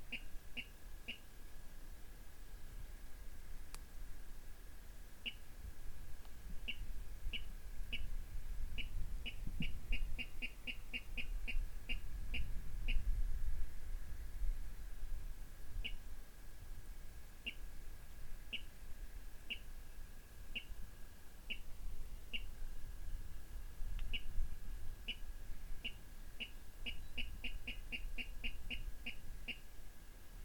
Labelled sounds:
Water Rail (Rallus aquaticus)
- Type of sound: song